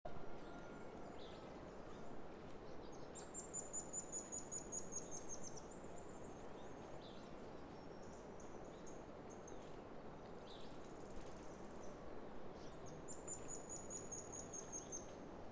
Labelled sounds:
Ash-browed Spinetail (Cranioleuca curtata)
- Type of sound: song
- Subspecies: curtata
- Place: Reserva San Rafael, Vereda La Aguadita, Fusafasugá, Cundinamarca, Colombia
- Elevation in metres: 2000
- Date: 2015-05-09 13:14
- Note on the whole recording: One bird singing in dense subcanopy. Distance: 20 m to mic. ID accurancy: 100%. Habitat: Secondary montane forest. Code: 150509_2393. TASCAM DR 100 MKII with internal mic